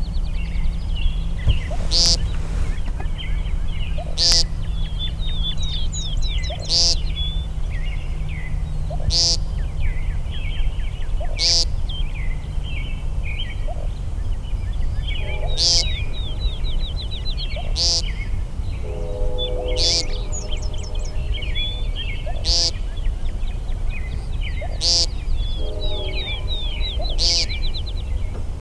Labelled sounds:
American Woodcock (Scolopax minor)